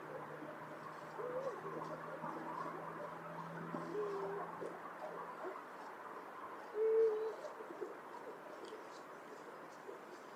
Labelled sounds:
Eurasian Eagle-Owl (Bubo bubo)
- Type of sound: call, song
- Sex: female, male
- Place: Egerkingen, Gäu, Solothurn, Switzerland
- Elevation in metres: 550
- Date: 2016-12-26 17:09